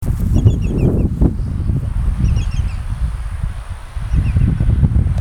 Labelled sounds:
Greater Yellowlegs (Tringa melanoleuca)
- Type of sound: flight call
- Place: Sugar Land, Fort Bend County, Texas, United States
- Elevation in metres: 20
- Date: 2015-04-06 13:06
- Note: This guy is was in the shores of the lake alone and flight away when I got to close to it. I could record part of the singing while it was flying away. At first I was thinking this might be a Lesser Yellowlegs (Tringa flaviceps)or a Solitaire Sanpiper (Tringa solitaria); But the pitch of the singing is way more similar to a the Lesser Yellowlegs. Now, the thing is that I find that the pitch is really similar to the Greater Yellowlegs (Tringa melanoleuca) too. So now I'm not really sure to which bird this corresponds, I'm given to think that it is a Lesser Yellowlegs but I'm not sure so it would be good to confirm. Another thing: should be this classified as a alarm call or flight call?